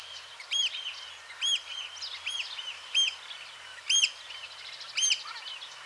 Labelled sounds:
Eurasian Oystercatcher (Haematopus ostralegus)
- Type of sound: call
- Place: Schleswig-Holstein (near Helgoland), Schleswig-Holstein, Germany
- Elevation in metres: 10
- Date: 2017-06-18 06:00